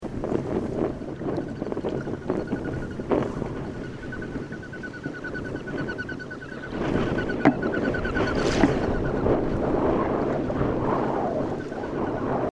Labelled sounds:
Common Goldeneye (Bucephala clangula)
- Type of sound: wings
- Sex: male
- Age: adult
- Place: King's Lynn and West Norfolk District, Norfolk, England, United Kingdom
- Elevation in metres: 0
- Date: 2022-02-18 10:00